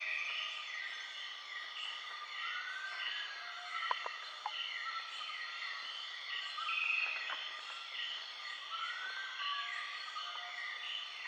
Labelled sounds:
Gould's Frogmouth (Batrachostomus stellatus)
- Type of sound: call
- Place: Seribu Riam, Murung Raya, Central Kalimantan, Indonesia
- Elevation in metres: 850
- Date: 2014-04-03 22:30